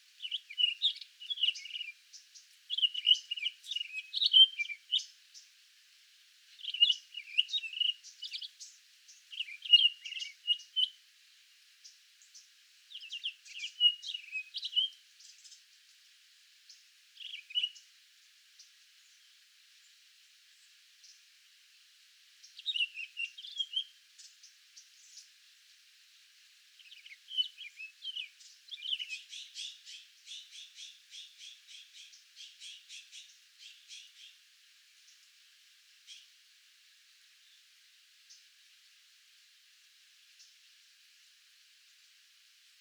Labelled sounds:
Townsend's Solitaire (Myadestes townsendi)
- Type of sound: song